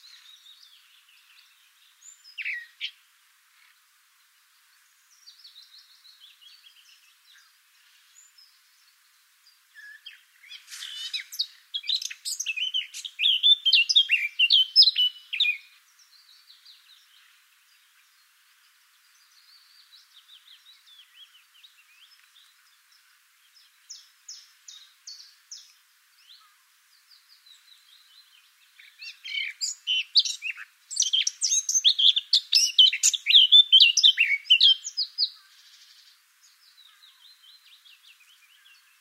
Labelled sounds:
Eurasian Blackcap (Sylvia atricapilla)
- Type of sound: song